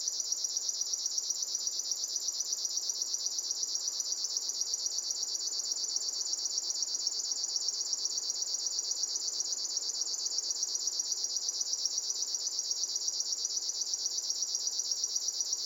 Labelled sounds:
River Warbler (Locustella fluviatilis)
- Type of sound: song